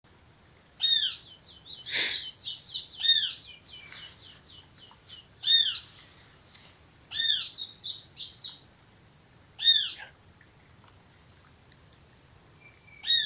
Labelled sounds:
Ocellated Tapaculo (Acropternis orthonyx)
- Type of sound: call
- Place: Reserva Loros Andinos ProAves, Colombia
- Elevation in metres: 3300
- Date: 2023-03-03 06:00
- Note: observado en sotobosque con gran movimiento de cola